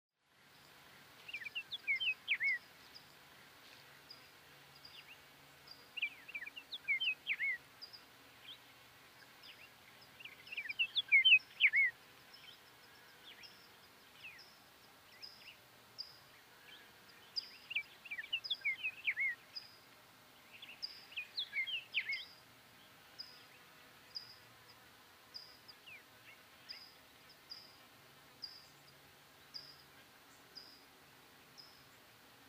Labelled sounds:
Scott's Oriole (Icterus parisorum)
- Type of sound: song
- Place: Sheephead Mt Rd by I-8 rest area, N of Buckman Springs Rd, Cleveland National Forest, San Diego Co, California, United States
- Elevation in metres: 1400
- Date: 2015-05-02 09:37